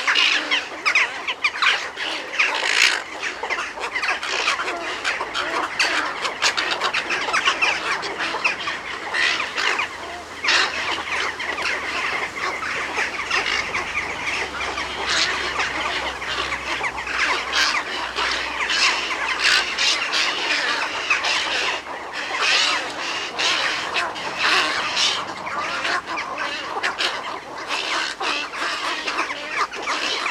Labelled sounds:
Western Cattle Egret (Bubulcus ibis)